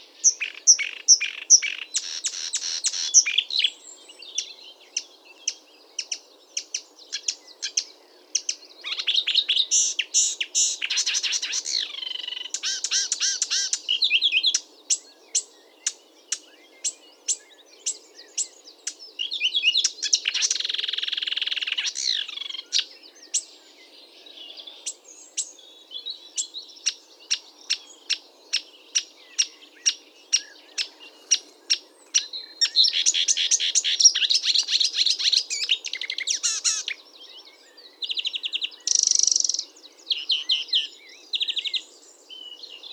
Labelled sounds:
Marsh Warbler (Acrocephalus palustris)
- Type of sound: song